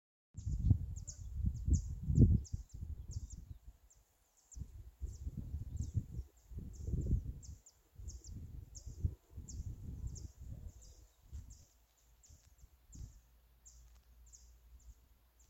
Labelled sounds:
Zitting Cisticola (Cisticola juncidis)
- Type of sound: call
- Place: Strongoli, Province of Crotone, Calabria, Italy
- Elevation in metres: 30
- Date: 2022-04-30 16:35